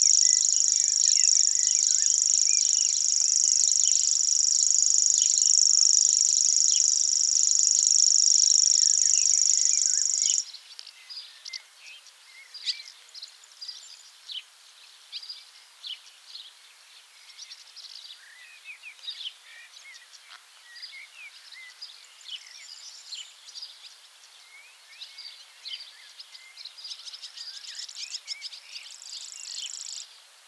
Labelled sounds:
Common Grasshopper Warbler (Locustella naevia)
- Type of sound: song